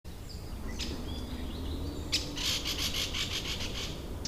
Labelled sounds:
Great Spotted Woodpecker (Dendrocopos major)
- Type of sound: call
- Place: arroyo algarbe, hinojos, huelva, andalucía, Spain
- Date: 2016-09-20